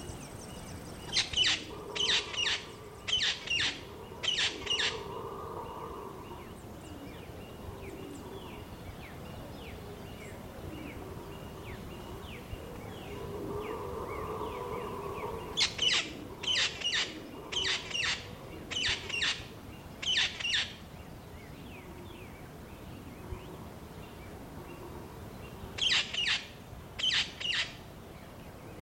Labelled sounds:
Red-billed Parrot (Pionus sordidus)
- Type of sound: call